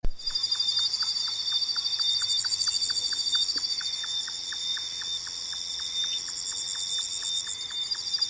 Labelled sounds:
Swamp Nightjar (Caprimulgus natalensis)
- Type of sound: song
- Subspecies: accrae
- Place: Shai Hills Reserve, Ghana
- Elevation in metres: 30
- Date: 2021-11-13 20:30